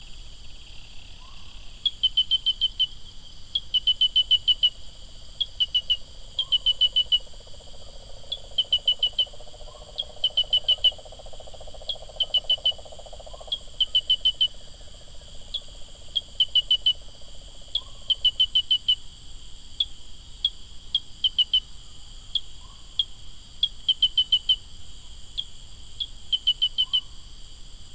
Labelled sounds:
Grey-breasted Crake (Laterallus exilis)